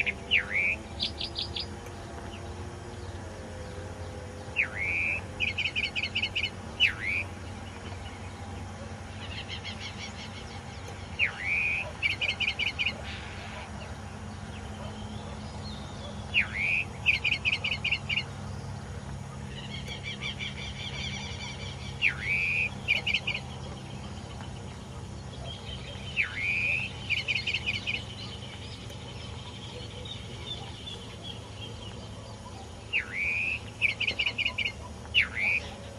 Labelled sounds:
Chalk-browed Mockingbird (Mimus saturninus)
- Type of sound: song